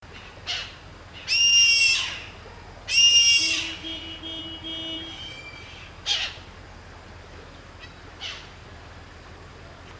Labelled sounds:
Yellow-headed Caracara (Milvago chimachima)
- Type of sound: song
- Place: Cortijo de San José, Sabaneta, Antioquia, Colombia
- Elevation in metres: 1700
- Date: 2013-12-09 17:13